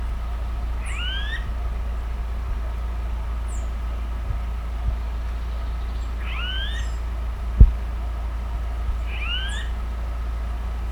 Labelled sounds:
Smooth-billed Ani (Crotophaga ani)
- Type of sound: call
- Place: Cananéia, Cananéia, São Paulo, Brazil
- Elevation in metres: 4
- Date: 2018-03-12 10:31